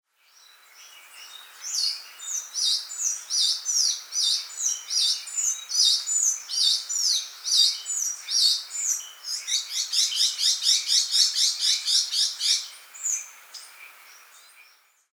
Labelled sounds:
Hooded Mountain Tanager (Buthraupis montana)
- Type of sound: song
- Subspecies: cucullata
- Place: Esmeraldas: Cayapachupa, Cordillera de Toisán, Cotacachi-Cayapas Ecological Reserve, Ecuador
- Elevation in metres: 3100